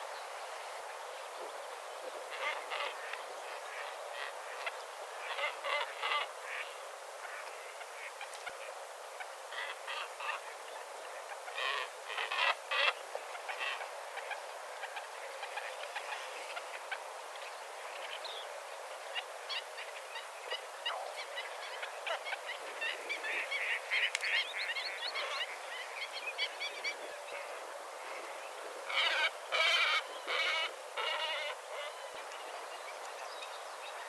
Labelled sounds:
Glossy Ibis (Plegadis falcinellus)
- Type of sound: flight call